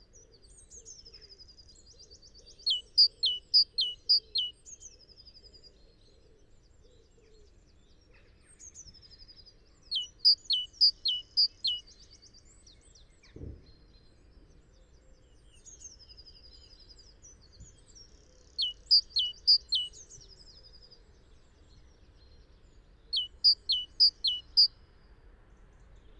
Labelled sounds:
Great Tit (Parus major)
- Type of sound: song